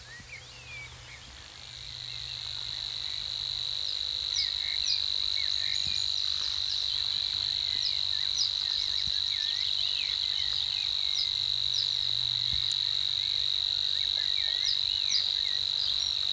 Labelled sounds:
Savi's Warbler (Locustella luscinioides)
- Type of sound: song
- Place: Taastrup, Høje-Taastrup Municipality, Capital Region of Denmark, Denmark
- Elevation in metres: 10
- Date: 2020-04-28 20:30